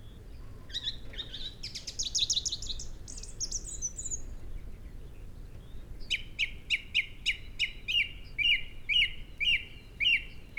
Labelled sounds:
Song Thrush (Turdus philomelos)
- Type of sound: song